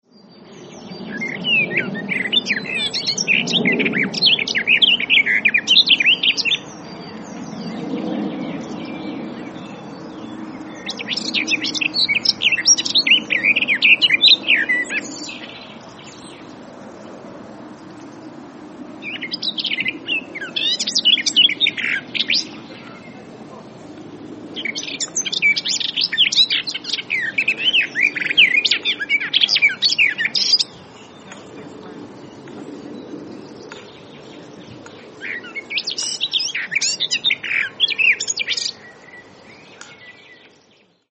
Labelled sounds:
Garden Warbler (Sylvia borin)
- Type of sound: song
- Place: Puttenham Common, United Kingdom
- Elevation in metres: 90
- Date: 2021-05-02 10:00